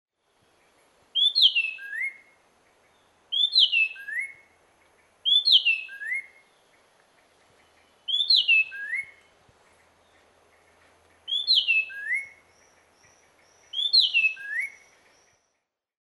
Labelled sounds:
White-breasted Wood Wren (Henicorhina leucosticta)
- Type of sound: song
- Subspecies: inornata
- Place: Trail to the Rio Mira 4 km. west of Alto Tambo, Esmeraldas, Ecuador
- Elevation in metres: 650
- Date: 2008-04-16 12:30
- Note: Responding to playback of Stripe-throated Wren song